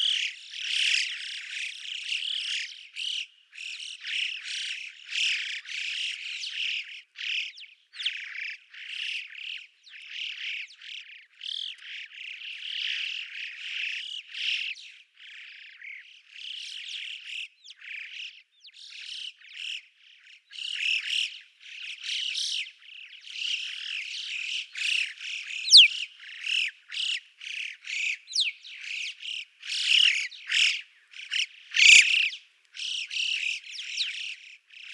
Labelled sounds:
Alpine Chough (Pyrrhocorax graculus)
- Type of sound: flight call